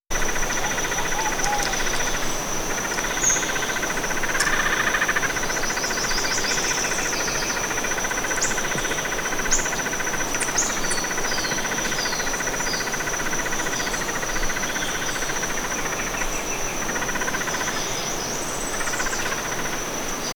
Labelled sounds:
Dusky Spinetail (Synallaxis moesta)
- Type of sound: song
- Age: adult
- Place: Pava Negra Nature Reserve - Florencia, Caquetá., Colombia
- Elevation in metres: 1400
- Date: 2023-08-23 14:30